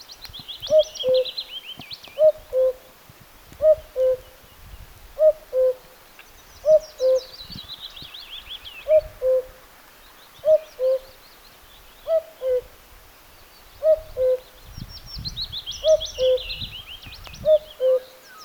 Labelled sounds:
Common Cuckoo (Cuculus canorus)
- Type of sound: song
- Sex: male
- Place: Fjällnäs Härjedalen, Jämtlands län, Sweden
- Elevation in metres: 850
- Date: 2021-06-07 10:30